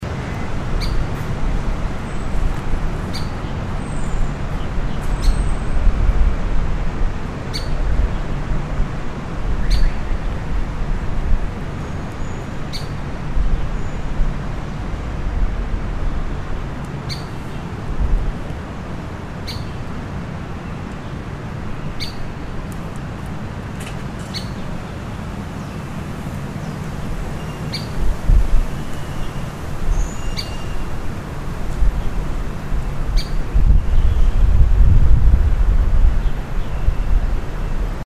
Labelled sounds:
Grey-capped Pygmy Woodpecker (Yungipicus canicapillus)
- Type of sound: call
- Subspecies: kaleensis
- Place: Da’an District (near Taipei), Taipei City, Taiwan
- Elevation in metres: 10
- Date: 2014-11-20 08:55
- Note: A very rare occurrence record of this woodpecker in the urban areas of Taipei Basin